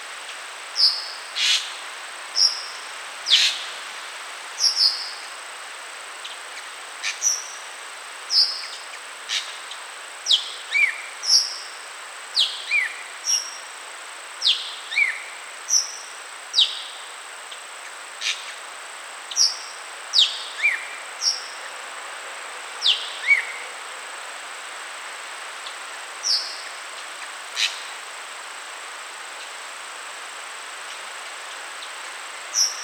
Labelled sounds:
Hair-crested Drongo (Dicrurus hottentottus)
- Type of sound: song